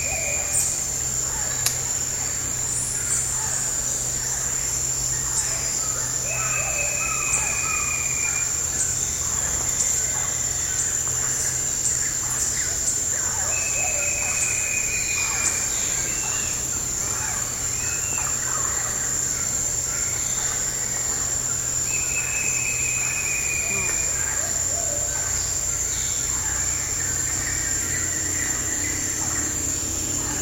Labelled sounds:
Black-throated Trogon (Trogon rufus)
- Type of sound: song